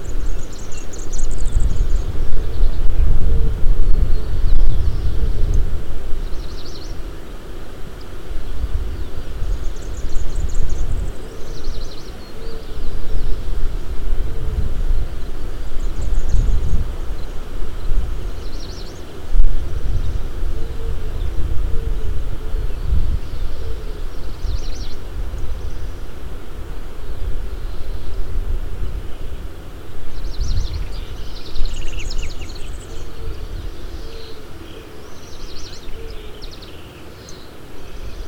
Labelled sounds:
Greater Yellow Finch (Sicalis auriventris)
- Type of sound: song